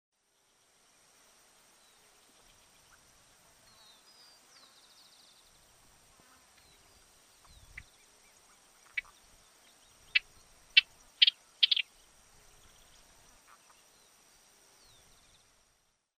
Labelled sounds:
Ticking Doradito (Pseudocolopteryx citreola)
- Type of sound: song
- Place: Estancia El Potrero (limite Norte), Gualeguaychu_Entre Rios, Argentina
- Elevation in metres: 45
- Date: 2008-11-25 11:00